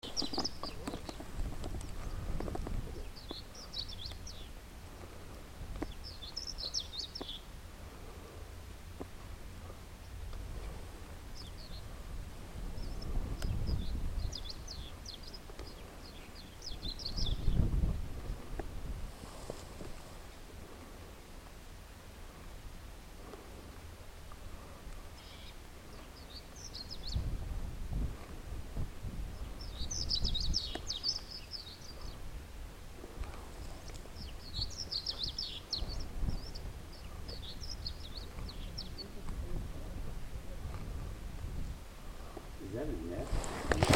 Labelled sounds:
Striolated Bunting (Emberiza striolata)
- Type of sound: song
- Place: Jebel Qatar, Buraimi, Oman
- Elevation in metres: 340
- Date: 2014-01-15 08:30